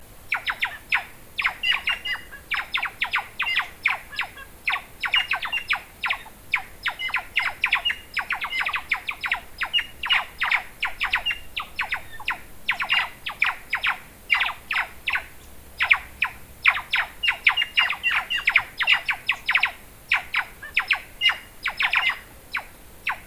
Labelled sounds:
Plush-crested Jay (Cyanocorax chrysops)
- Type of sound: chorus
- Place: Panga Research Station, Minas Gerais, Brazil
- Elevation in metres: 700
- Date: 2011-05-17 10:00